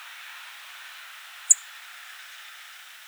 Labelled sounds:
Song Thrush (Turdus philomelos)
- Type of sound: nocturnal flight call
- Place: Ertvelde, Oost-Vlaanderen, Vlaams Gewest, Belgium
- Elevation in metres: 10
- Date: 2023-04-18 05:00